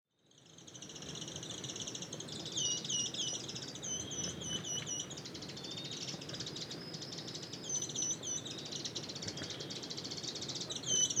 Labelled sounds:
White-browed Fulvetta (Fulvetta vinipectus)
- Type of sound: call
- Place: near Mangengoth, Helambu region, Nepal
- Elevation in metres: 3300
- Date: 2023-03-09 10:30